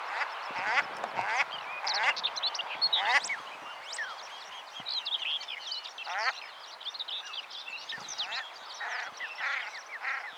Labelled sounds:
Common Shelduck (Tadorna tadorna)
- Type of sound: Call
- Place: Gedser, Kroghage, Denmark
- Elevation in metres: 2
- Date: 2011-06-02 05:13
- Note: The single note 'from' a sandwich tern - is possible an imitation from the common whitethroat!